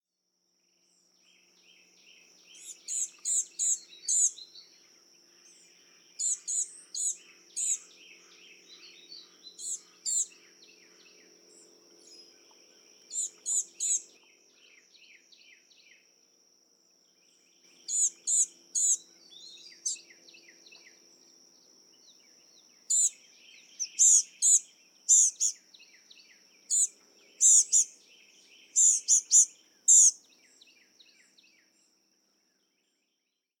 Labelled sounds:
Blue-grey Gnatcatcher (Polioptila caerulea)
- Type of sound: alarm call
- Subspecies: caerulea
- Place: Skidaway Island, Chatham County, GA USA, United States
- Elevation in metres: 0
- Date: 2020-05-24 07:30
- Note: Known location for this species to nest in a scrubby edge habitat. My presence obviously caused alarm